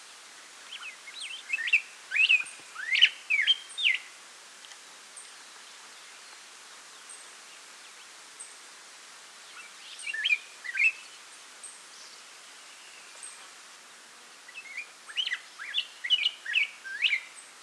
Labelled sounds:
Black-backed Grosbeak (Pheucticus aureoventris)
- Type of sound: song